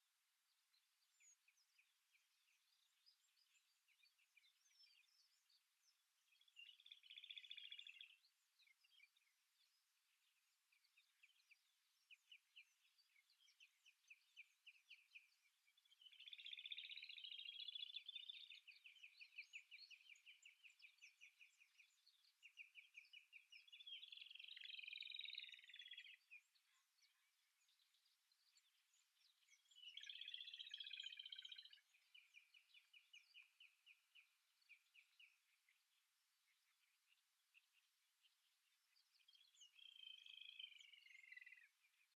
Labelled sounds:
Rufous-tailed Robin (Larvivora sibilans)
- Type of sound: song